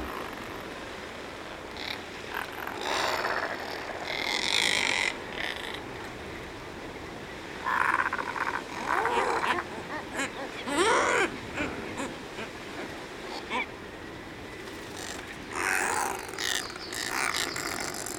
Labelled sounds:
Razorbill (Alca torda)
- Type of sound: call